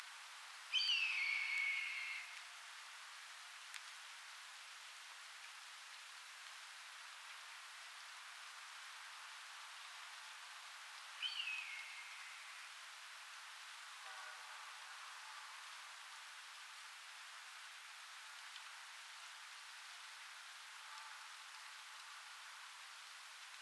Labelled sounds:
Red-tailed Hawk (Buteo jamaicensis)
- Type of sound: call
- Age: adult
- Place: Smith Bybee Wetlands, North Portland, Multnomah County, Oregon, United States
- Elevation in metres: 0
- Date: 2020-12-12 15:02